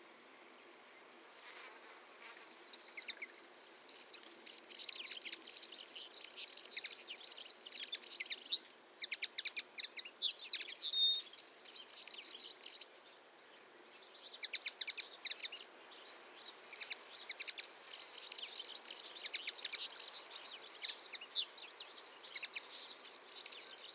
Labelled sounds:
European Serin (Serinus serinus)
- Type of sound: song